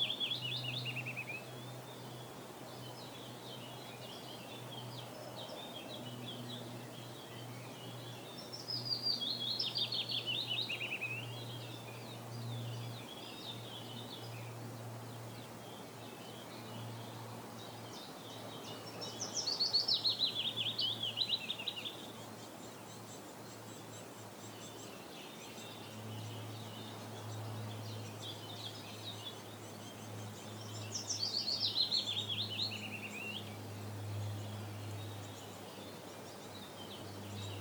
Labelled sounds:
Willow Warbler (Phylloscopus trochilus)
- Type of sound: song